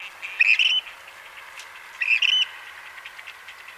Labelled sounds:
Western Grebe (Aechmophorus occidentalis)
- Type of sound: call
- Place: San Diego area, CA 0 -, United States
- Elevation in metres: 100
- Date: 2007-02-21 17:40